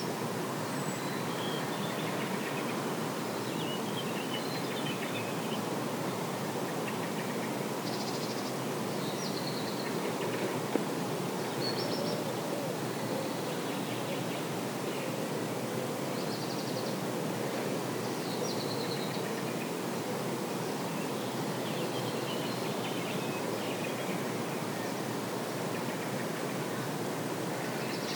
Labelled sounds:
Common Blackbird (Turdus merula)
- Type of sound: alarm call